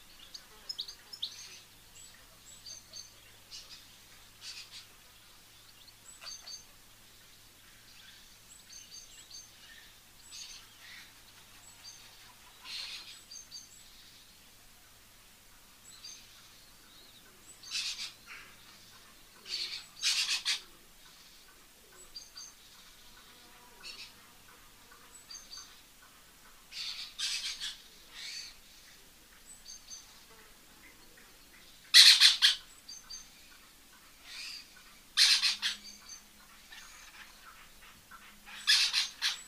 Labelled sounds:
Lesser Kestrel (Falco naumanni)